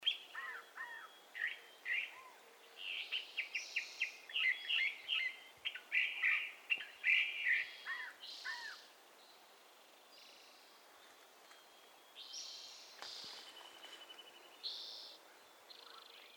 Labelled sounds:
California Thrasher (Toxostoma redivivum)
- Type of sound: song
- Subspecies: redivivum
- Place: Santa Ana River Valley, San Bernardino Mountains, United States
- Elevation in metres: 1900
- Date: 2001-06-03 05:35
- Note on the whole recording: 1N04; diverted during three songs to Wrentit after 11:00